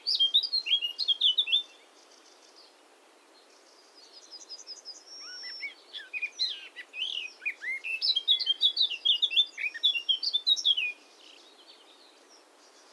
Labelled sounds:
Eurasian Blackcap (Sylvia atricapilla)
- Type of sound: song